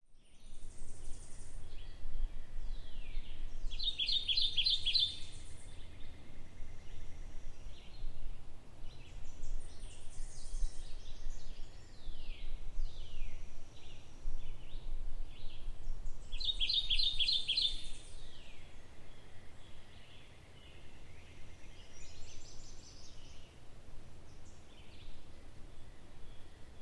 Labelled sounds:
Kentucky Warbler (Geothlypis formosa)
- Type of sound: song
- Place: Flint Creek Rd., Bankhead National Forest, Lawrence County, Alabama, United States
- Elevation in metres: 260
- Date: 2019-04-26 07:30